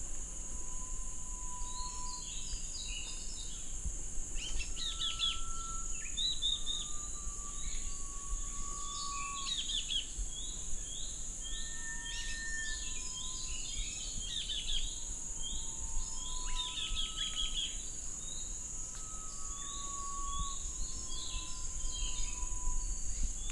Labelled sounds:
Dusky White-eye (Zosterops finschii)
- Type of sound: call